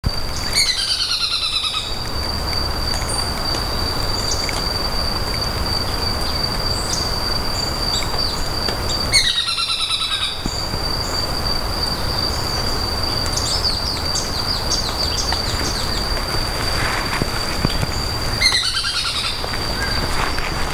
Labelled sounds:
Sepia-capped Flycatcher (Leptopogon amaurocephalus)
- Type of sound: song
- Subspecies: amaurocephalus
- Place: RPPN Serra Bonita, Camacan, Bahia., Brazil
- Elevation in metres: 850
- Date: 2015-07-26 11:00